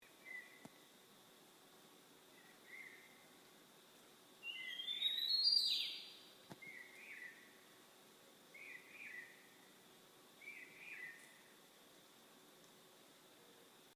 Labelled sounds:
Large Hawk-Cuckoo (Hierococcyx sparverioides)
- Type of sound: song
- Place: Ya'an, Sichuan, China
- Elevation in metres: 550
- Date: 2014-06-13 06:00
- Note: A bird singing or calling in background, but which specie?